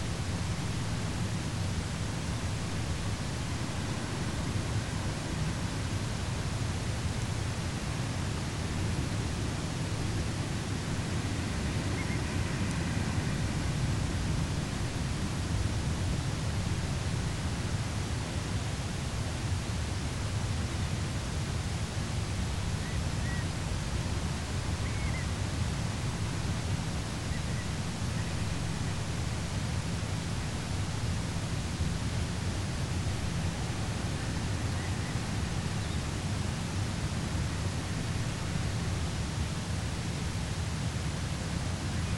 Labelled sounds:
Eurasian Whimbrel (Numenius phaeopus)
- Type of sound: nocturnal flight call